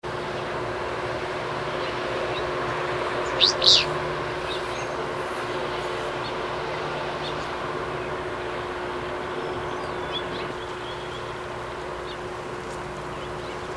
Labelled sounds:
Willow Flycatcher (Empidonax traillii)
- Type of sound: call, song
- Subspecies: traillii
- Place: United States Eagle Bend Fish Hatchery, Clinton, Tennessee, United States
- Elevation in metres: 260
- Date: 2013-05-24 14:00